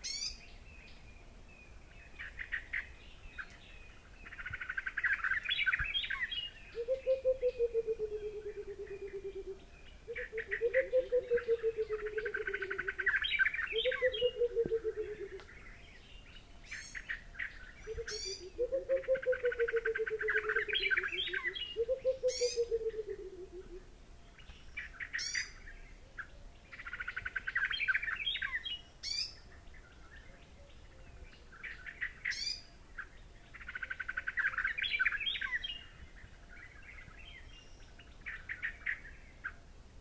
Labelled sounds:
Little Greenbul (Eurillas virens)
- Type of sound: song